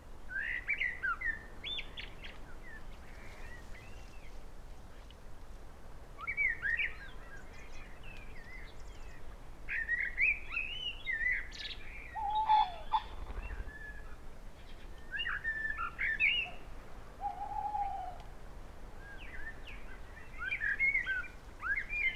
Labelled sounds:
Common Blackbird (Turdus merula)
- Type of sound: song